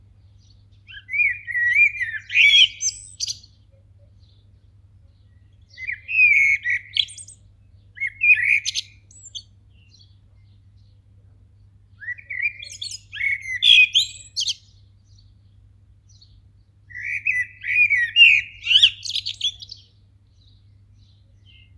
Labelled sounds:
Common Blackbird (Turdus merula)
- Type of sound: song
- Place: Gemeinde Frauenkirchen (near Frauenkirchen), Neusiedl am See, Burgenland, Austria
- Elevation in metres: 120
- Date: 2021-05-21 17:30